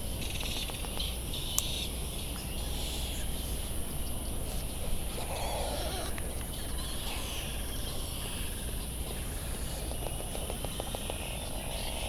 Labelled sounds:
Bonin Petrel (Pterodroma hypoleuca)